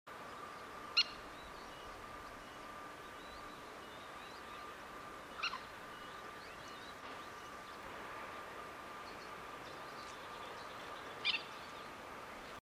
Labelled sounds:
Common Moorhen (Gallinula chloropus)
- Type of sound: call
- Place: corredor del guadaíra, sevilla, andalucía, Spain
- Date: 2015-10-04